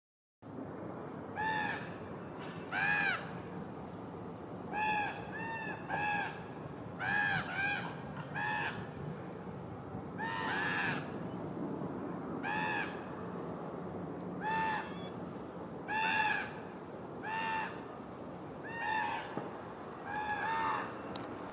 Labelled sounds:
Northern Raven (Corvus corax)
- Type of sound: call
- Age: juvenile
- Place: Vancouver Island (near Victoria), Capital, British Columbia, Canada
- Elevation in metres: 80
- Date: 2021-06-21 14:30